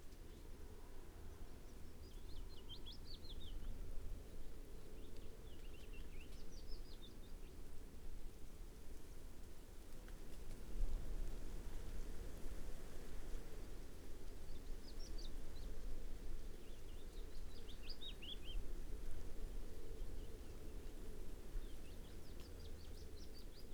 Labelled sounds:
Willow Warbler (Phylloscopus trochilus)